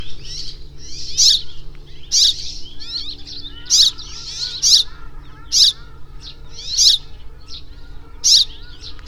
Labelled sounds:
Rock Sparrow (Petronia petronia)
- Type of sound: call
- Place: Högönö-Taranaiin-Hüree, Rashaant, Bulgan, Mongolia
- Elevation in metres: 1400
- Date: 2023-06-02 06:33